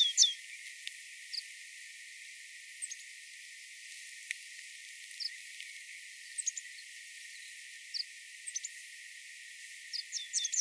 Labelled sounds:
White-capped Bunting (Emberiza stewarti)
- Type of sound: song